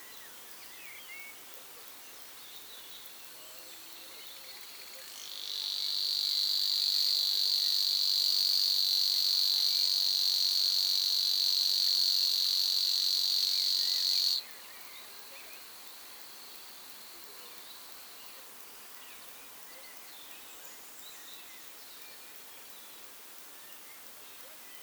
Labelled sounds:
Savi's Warbler (Locustella luscinioides)